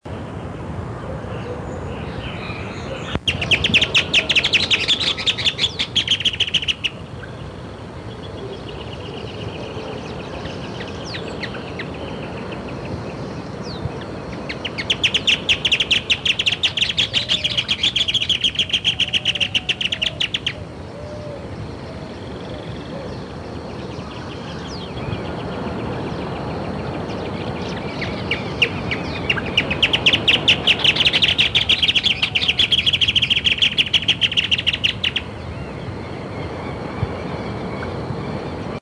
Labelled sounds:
Band-tailed Hornero (Furnarius figulus)
- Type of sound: song
- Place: Chico Mendes City Park - RJ, Brazil
- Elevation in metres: 5
- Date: 2005-06-12 06:00